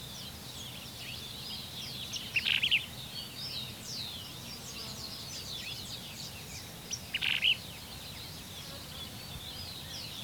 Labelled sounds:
Small-billed Elaenia (Elaenia parvirostris)
- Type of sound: dawn song